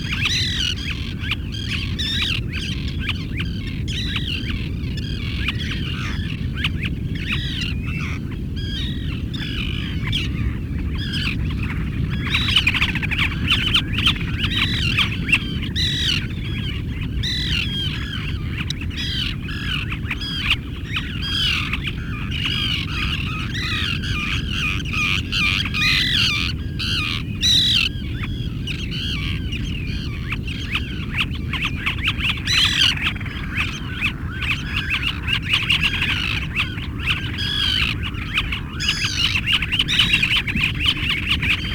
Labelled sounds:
Semipalmated Plover (Charadrius semipalmatus)
- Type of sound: call